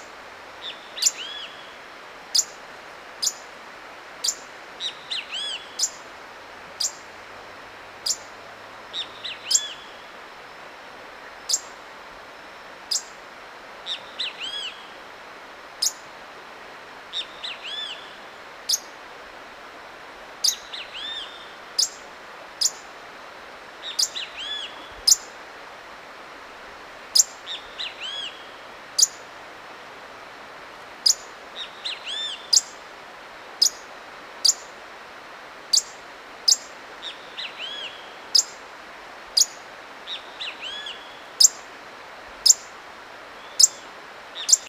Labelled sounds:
Yellow-lored Tody-Flycatcher (Todirostrum poliocephalum)
- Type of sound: call